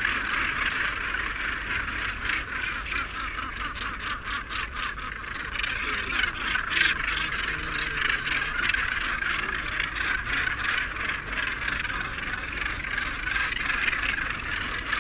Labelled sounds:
Northern Gannet (Morus bassanus)